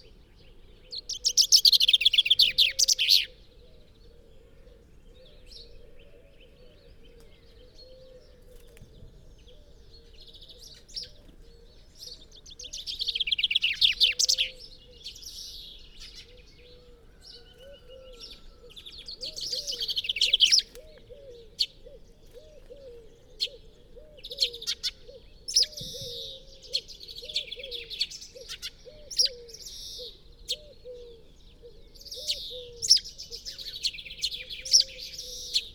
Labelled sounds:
Common Chaffinch (Fringilla coelebs)
- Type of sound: song